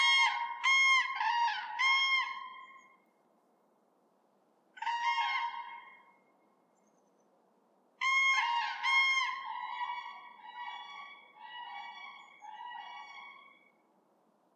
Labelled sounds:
Common Crane (Grus grus)
- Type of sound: call
- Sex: female, male
- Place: Dahme-Spreewald (near Heidesee), Brandenburg, Germany
- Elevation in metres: 40
- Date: 2020-01-18 09:38